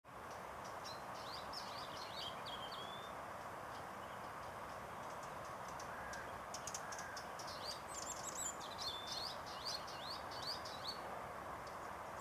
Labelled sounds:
European Robin (Erithacus rubecula)
- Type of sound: call
- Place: Ezor Ramat Gan (near Ramat Gan), Tel Aviv District, Israel
- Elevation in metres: 50
- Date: 2015-11-08 08:15
- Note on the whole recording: There are several birds calling in this recording. * one of the background birds is Hooded Crow * I need help to identify the other background birds